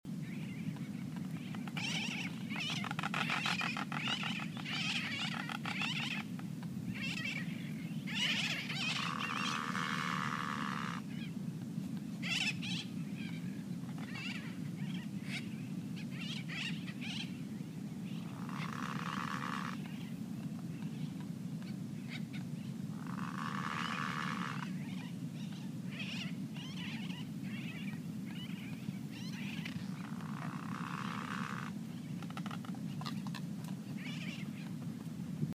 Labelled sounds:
Red-footed Booby (Sula sula)
- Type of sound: call
- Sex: female, male
- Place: West Island, Ashmore Reef, Australia
- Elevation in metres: 0
- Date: 2017-11-08 17:35
- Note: Adult pair nesting on West Island. Sooty Terns calling loudly throughout the recording. Recording amplified 10dB